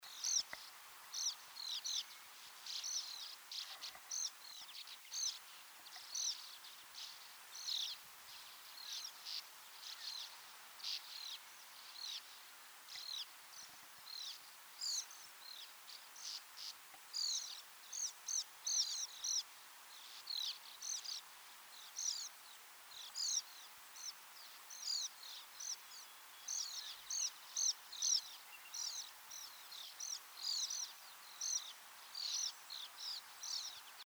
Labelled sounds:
Sand Martin (Riparia riparia)
- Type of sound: alarm call, call
- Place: Stony Creek Metropark, Macomb County, Michigan, United States
- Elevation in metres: 240
- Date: 2016-06-29 13:30
- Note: Recorded in front of a Bank Swallow colony. Alarm calls due to my presence. See XC325093